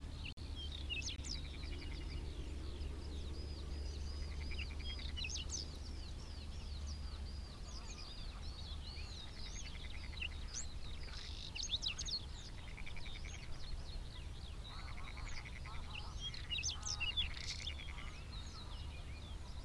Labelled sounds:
Whinchat (Saxicola rubetra)
- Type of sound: song
- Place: Havelland (near Havelaue), Brandenburg, Germany
- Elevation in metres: 20
- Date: 2014-04-27 06:12